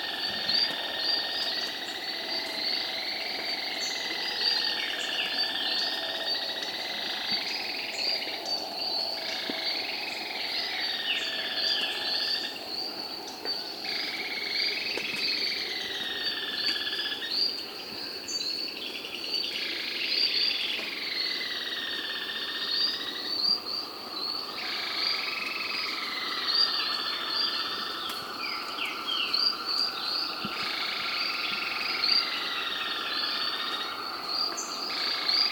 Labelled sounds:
Rufous-breasted Leaftosser (Sclerurus scansor)
- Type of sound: song